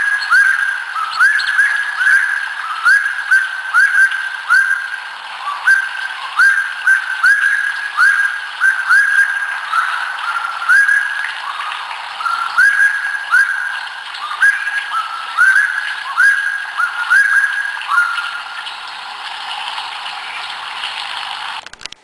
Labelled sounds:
Slaty-breasted Wood Rail (Aramides saracura)